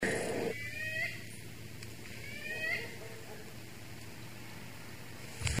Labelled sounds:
Black-billed Mountain Toucan (Andigena nigrirostris)
- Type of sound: song
- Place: BioAndina Reserve, Guasca, Cundinamarca, Colombia
- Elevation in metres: 2900
- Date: 2018-03-05 09:00